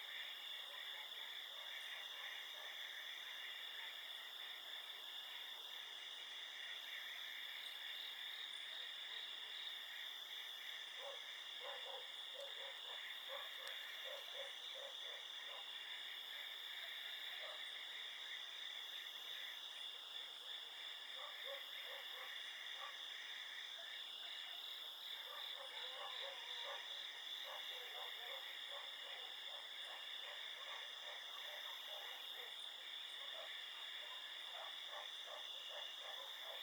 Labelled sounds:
European Bee-eater (Merops apiaster)
- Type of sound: nocturnal flight call